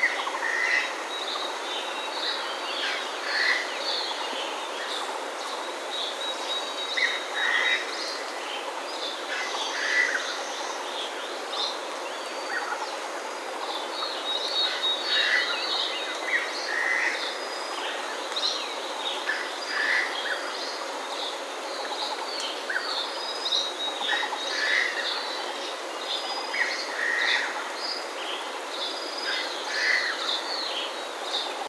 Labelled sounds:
Taiwan Bamboo Partridge (Bambusicola sonorivox)
- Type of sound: call